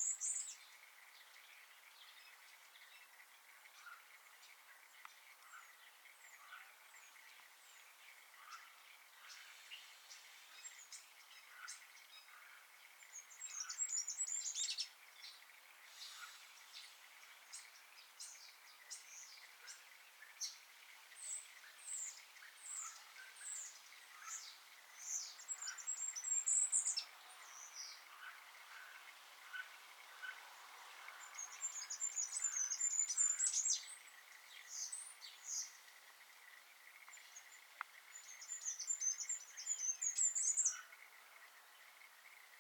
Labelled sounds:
Goldcrest (Regulus regulus)
- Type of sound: song